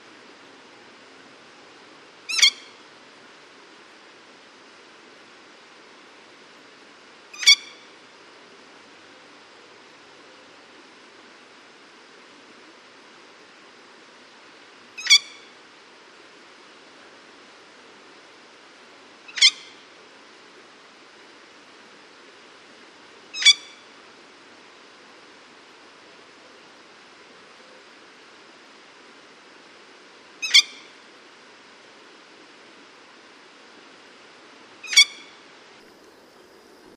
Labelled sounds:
New Caledonian Friarbird (Philemon diemenensis)
- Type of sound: call